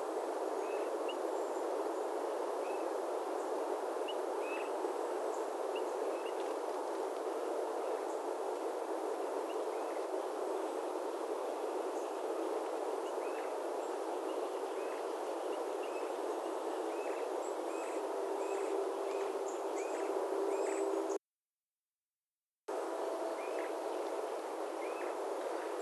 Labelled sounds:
Eurasian Bullfinch (Pyrrhula pyrrhula)
- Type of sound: begging call